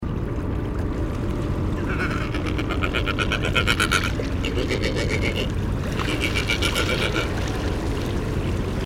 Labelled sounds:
Southern Giant Petrel (Macronectes giganteus)
- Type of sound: call
- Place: Ushuaia, Tierra del Fuego, Argentina
- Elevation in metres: 0
- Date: 2011-11-01 07:45
- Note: natural vocalization; calls from a juvenile at very close (~2m) range while it was picking at some kelp on the shoreline and fending off other Giant Petrels. Unfortunately a lot of noise from a nearby port and traffic in the background